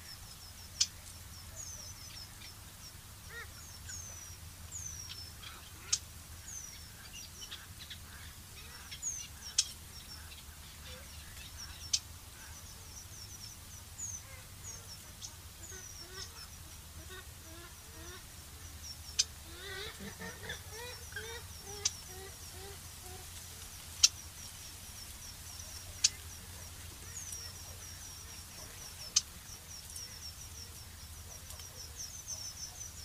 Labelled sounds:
African Reed Warbler (Acrocephalus baeticatus)